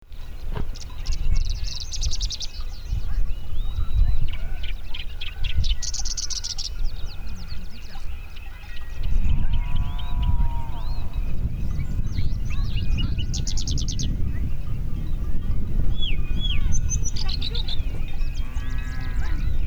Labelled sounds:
Singing Bush Lark (Mirafra cantillans)
- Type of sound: song
- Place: Central Keekonyokie (near Oltepesi), Ngong, Kajiado County, Kenya
- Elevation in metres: 1000
- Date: 2019-05-25 16:00